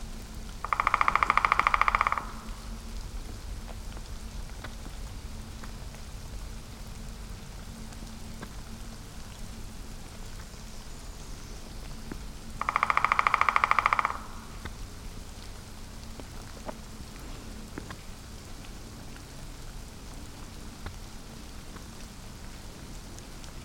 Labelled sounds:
Eurasian Three-toed Woodpecker (Picoides tridactylus)
- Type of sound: drumming
- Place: Eibsee, Oberbayern, Bayern, Germany
- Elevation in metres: 1000
- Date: 2018-03-30 08:30
- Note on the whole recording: female bird drumming